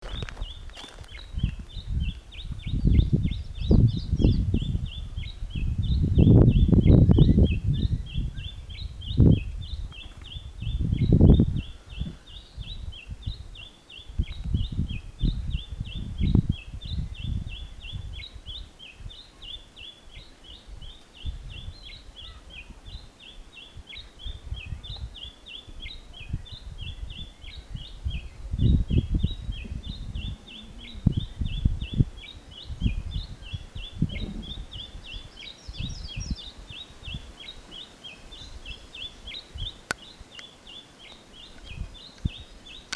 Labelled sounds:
Mountain Thrush (Turdus plebejus)
- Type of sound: song
- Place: Montaña de Isopo, Honduras
- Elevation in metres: 1400
- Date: 2016-05-01 08:30